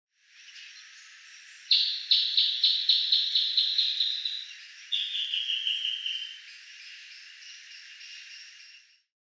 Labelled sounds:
Chestnut-rumped Woodcreeper (Xiphorhynchus pardalotus)
- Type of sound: song
- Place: Brownsberg, Brokopondo, Suriname
- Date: 2014-03-19 08:00